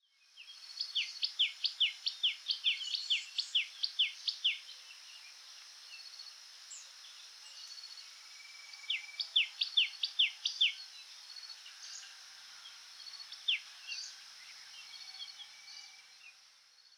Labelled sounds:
Common Tailorbird (Orthotomus sutorius)
- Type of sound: song
- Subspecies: inexpectatus
- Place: Luang Namtha (Ban Pha Poua), Luang Namtha, Laos
- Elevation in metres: 550
- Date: 2022-03-15 07:00